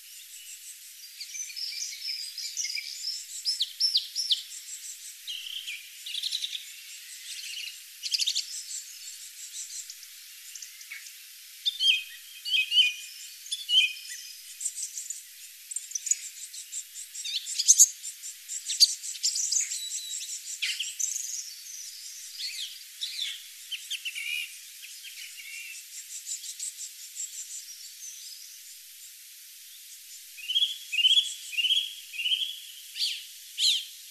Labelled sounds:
Song Thrush (Turdus philomelos)
- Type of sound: song